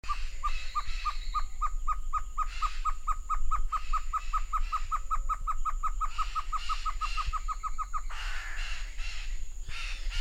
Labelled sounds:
Great Antshrike (Taraba major)
- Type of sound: song
- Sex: male
- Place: Itaituba, Para, Brazil
- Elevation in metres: 180
- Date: 2011-12-03 10:00